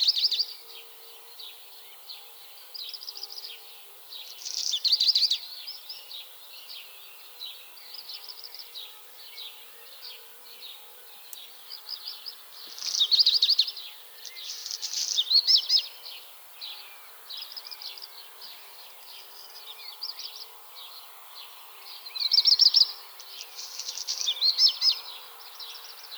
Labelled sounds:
Black Redstart (Phoenicurus ochruros)
- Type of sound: song